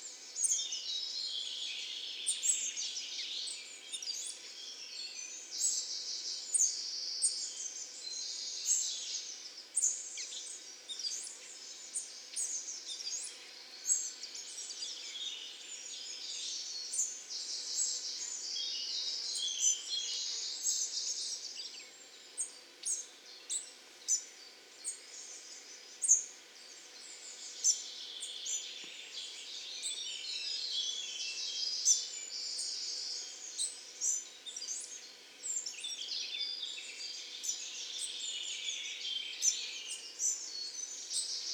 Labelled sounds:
Spotted Flycatcher (Muscicapa striata)
- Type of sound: song